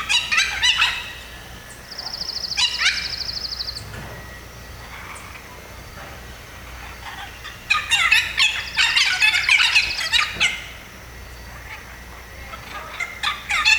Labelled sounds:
Chestnut-fronted Macaw (Ara severus)
- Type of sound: call